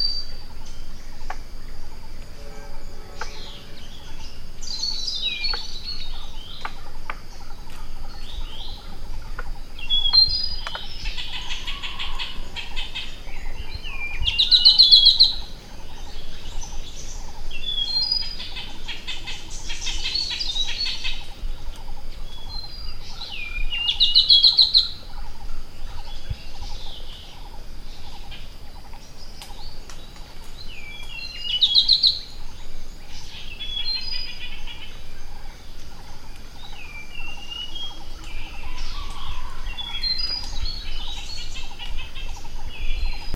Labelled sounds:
Scaly-crowned Babbler (Malacopteron cinereum)